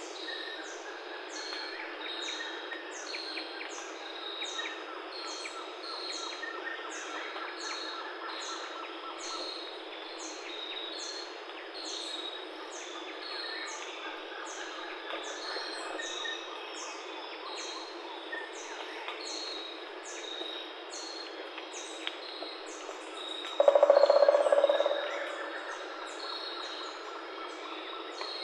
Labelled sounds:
Lineated Woodpecker (Dryocopus lineatus)
- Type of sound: drumming